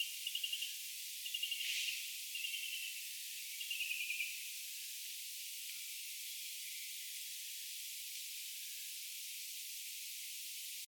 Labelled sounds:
Moustached Tinkerbird (Pogoniulus leucomystax)
- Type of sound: call
- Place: Dibililo camp, Mafwemiro forest, Mpwapwa, Dodoma Region, Tanzania
- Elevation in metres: 1972
- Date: 2019-06-06 18:07